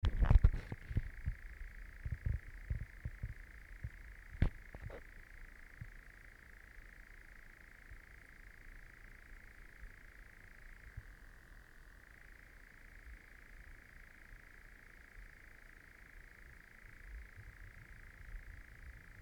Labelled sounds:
European Nightjar (Caprimulgus europaeus)
- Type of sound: song
- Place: Gmina Milicz, milicki, Województwo dolnośląskie, Poland
- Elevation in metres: 120
- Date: 2019-06-19 22:00